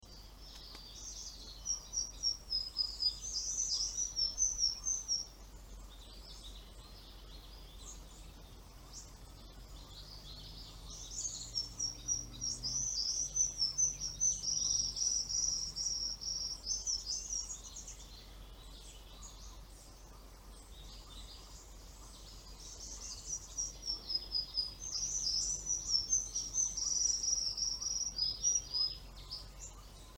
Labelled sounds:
White-gorgeted Flycatcher (Anthipes monileger)
- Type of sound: song
- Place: Loleygaon, West Bengal, India
- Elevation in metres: 1700
- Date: 2018-04-15 08:52